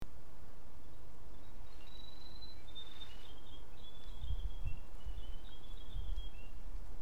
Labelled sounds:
Grey Gerygone (Gerygone igata)
- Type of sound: song
- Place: Rotorua, Rotorua District, Bay Of Plenty, New Zealand
- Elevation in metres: 460
- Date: 2015-09-13 12:30
- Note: A recording from a distance